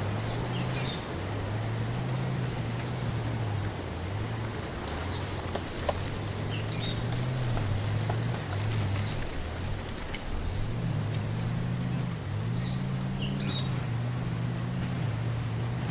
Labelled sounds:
Sooty-fronted Spinetail (Synallaxis frontalis)
- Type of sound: song